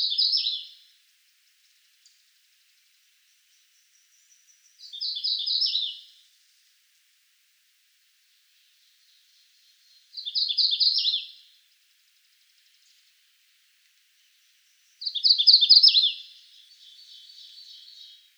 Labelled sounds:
Magnolia Warbler (Setophaga magnolia)
- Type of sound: song